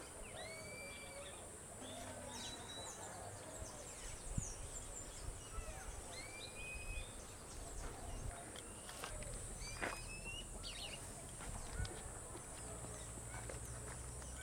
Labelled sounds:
Rusty-margined Flycatcher (Myiozetetes cayanensis)
- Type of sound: song
- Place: Colosó, Sucre, Colombia
- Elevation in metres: 140
- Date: 2017-02-16 09:00
- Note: Original recording, from peridomestic habitat. Some interference removed by splicing